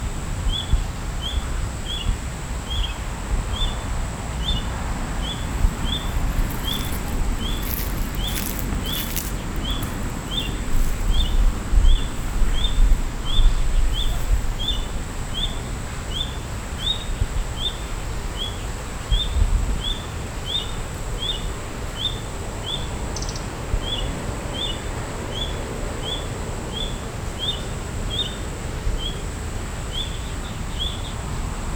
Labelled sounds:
Red-breasted Flycatcher (Ficedula parva)
- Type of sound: call